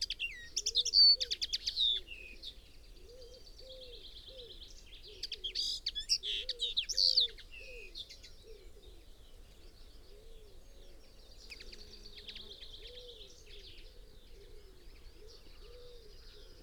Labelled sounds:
Common Linnet (Linaria cannabina)
- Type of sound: call, song
- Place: Ryedale District (near West Lutton), North Yorkshire, England, United Kingdom
- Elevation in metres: 100
- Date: 2017-06-15 06:35